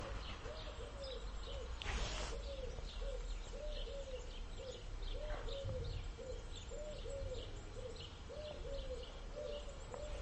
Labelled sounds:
Eurasian Collared Dove (Streptopelia decaocto)
- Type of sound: call
- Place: Gmina Kęty (near Kęty), Powiat oświęcimski, Małopolskie, Poland
- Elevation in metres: 280
- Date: 2022-02-18 13:25